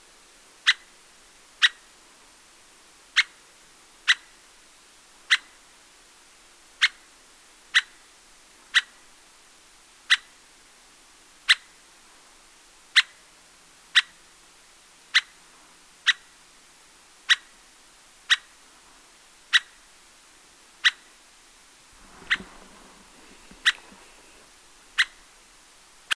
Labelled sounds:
Eurasian Three-toed Woodpecker (Picoides tridactylus)
- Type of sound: call